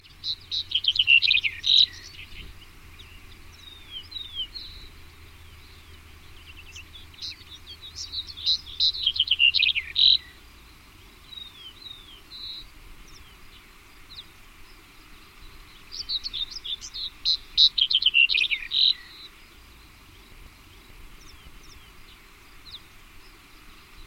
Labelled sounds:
Black-headed Bunting (Emberiza melanocephala)
- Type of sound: song
- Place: Demirkazık, Çamardı, Nigde, Turkey
- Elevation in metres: 1400
- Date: 2007-05-23 07:00